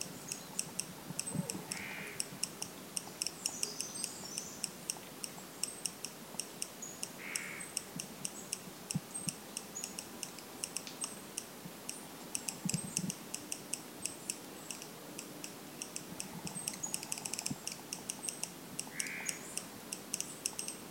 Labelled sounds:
Purple-throated Sunangel (Heliangelus viola)
- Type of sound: call